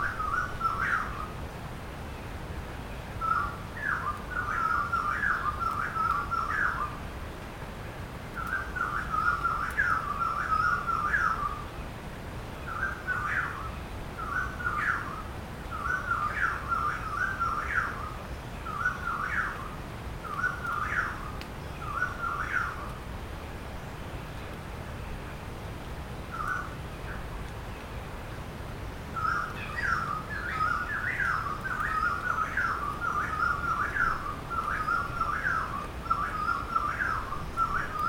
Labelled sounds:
Spotted Wood Quail (Odontophorus guttatus)
- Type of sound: song
- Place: El Toucanet Lodge, Costa Rica
- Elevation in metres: 2000
- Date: 2022-04-05 17:30